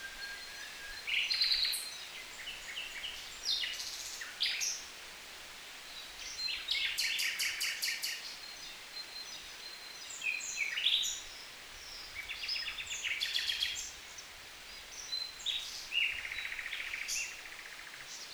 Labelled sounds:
Common Nightingale (Luscinia megarhynchos)
- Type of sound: song